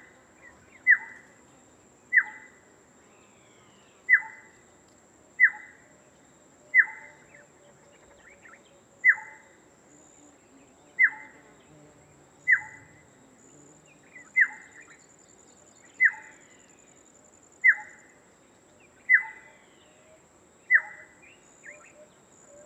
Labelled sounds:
Black-headed Oriole (Oriolus larvatus)
- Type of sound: call